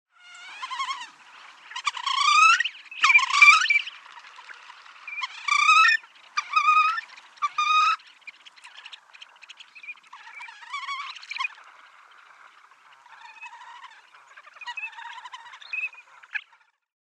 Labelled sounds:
Giant Coot (Fulica gigantea)
- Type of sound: call
- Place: Laguna near Lagunillas, Jujuy, Argentina
- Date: 2013-10-18 08:00